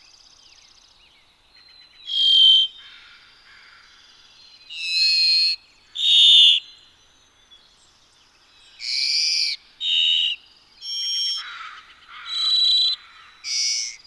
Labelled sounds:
Varied Thrush (Ixoreus naevius)
- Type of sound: song